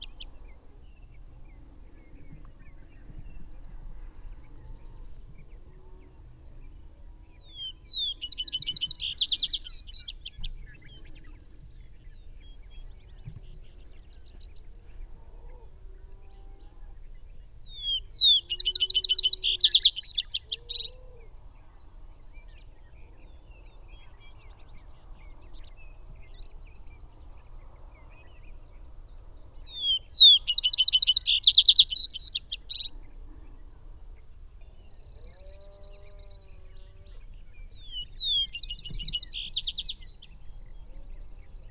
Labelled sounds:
Vesper Sparrow (Pooecetes gramineus)
- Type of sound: Highway noise and cattle., song
- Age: adult
- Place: Adobe Hills, Elko County, Nevada, United States
- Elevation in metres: 1900
- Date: 2021-06-15 07:00
- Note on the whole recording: Recording is normalized. Bird singing in rolling hills of Big Sagebrush, bitterbrush, and rabbitbrush. This bird was singing from a short sage species about 1/2 meter from the ground